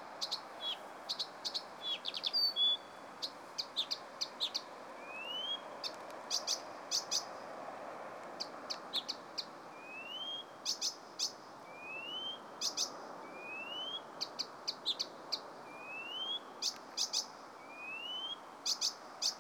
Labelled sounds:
Blyth's Reed Warbler (Acrocephalus dumetorum)
- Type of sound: song